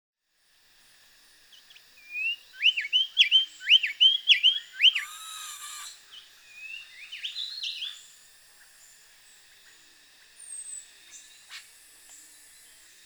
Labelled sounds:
Drab Whistler (Pachycephala griseonota)
- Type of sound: song
- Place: Kokolomboi, Peleng - above village, Indonesia
- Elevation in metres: 900
- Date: 2019-12-30 13:30
- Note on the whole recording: Subspecies on Peleng unknown